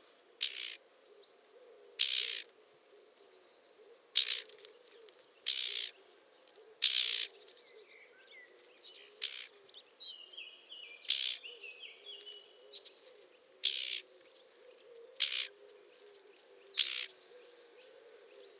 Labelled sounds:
Eurasian Reed Warbler (Acrocephalus scirpaceus)